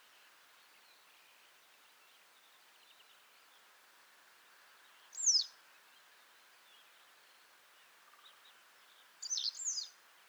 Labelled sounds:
Citrine Wagtail (Motacilla citreola)
- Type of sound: song